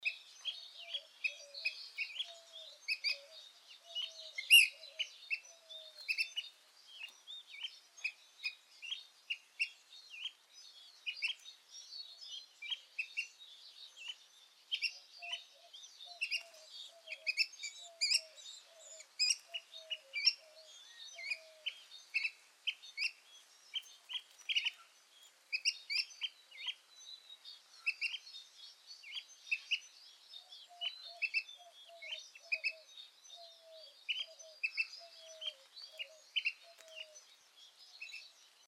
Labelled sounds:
Ash-throated Flycatcher (Myiarchus cinerascens)
- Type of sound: call
- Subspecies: cinerascens
- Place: Portal, Arizona, United States
- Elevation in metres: 1400
- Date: 2009-07-05 07:47
- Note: interaction calls of a family group